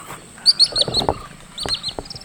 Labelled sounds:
Wood Sandpiper (Tringa glareola)
- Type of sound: call, flight call
- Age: adult
- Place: Ezhome wetlands, India
- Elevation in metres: 0
- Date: 2023-01-28 08:17